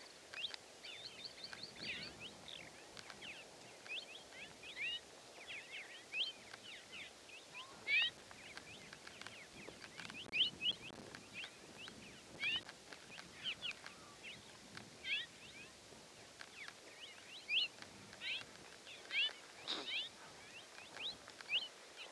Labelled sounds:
Mongolian Finch (Bucanetes mongolicus)
- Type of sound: nocturnal flight call